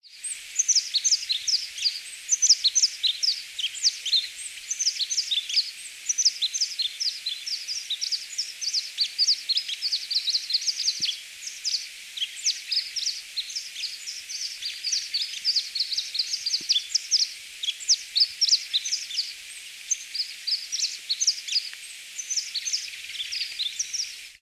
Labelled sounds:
Moustached Flowerpiercer (Diglossa mystacalis)
- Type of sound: song
- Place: Bosque Unchog, Huánuco, Peru
- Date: 2008-07-28 11:00
- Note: ID certainty 100%. (Archiv. tape 533 side A track 47 seq. A)